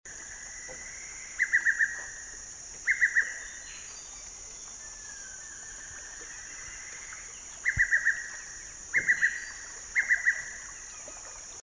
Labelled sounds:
White-crowned Cuckoo (Cacomantis leucolophus)
- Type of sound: song
- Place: Elevala River, Western Province, Papua New Guinea
- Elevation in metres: 200
- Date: 2009-07-16 06:30